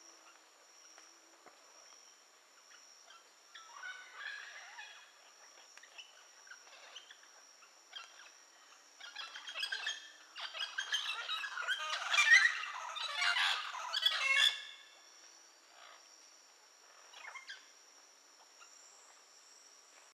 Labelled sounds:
Northern Mealy Amazon (Amazona guatemalae)
- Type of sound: call